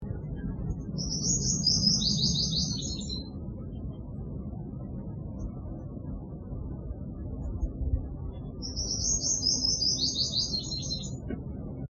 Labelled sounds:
Purple Sunbird (Cinnyris asiaticus)
- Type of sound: call
- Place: Tamhini Nature Nest, Mulshi Taluka, Pune District, Maharashtra, India
- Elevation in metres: 550
- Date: 2023-03-24 11:52